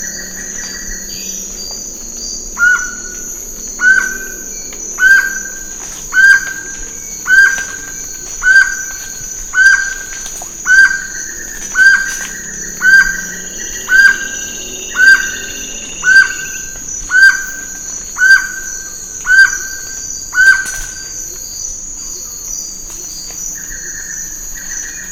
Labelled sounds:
Shovel-billed Kookaburra (Clytoceyx rex)
- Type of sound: song
- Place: Nimbokrang, Papua, Indonesia
- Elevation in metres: 70
- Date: 2017-10-29 17:30